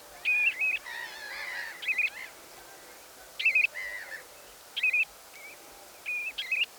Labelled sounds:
Common Ringed Plover (Charadrius hiaticula)
- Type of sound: call
- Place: Nordfriesland (near Sankt Peter-Ording), Schleswig-Holstein, Germany
- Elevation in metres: 0
- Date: 2023-08-23 21:00